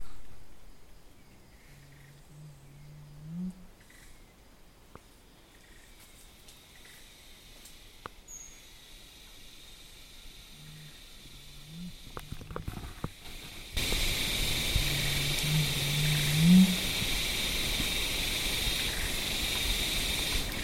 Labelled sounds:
Sira Curassow (Pauxi koepckeae)
- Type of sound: call, song
- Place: Cerros del Sira, Peru
- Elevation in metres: 1115
- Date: 2015-03-11 09:30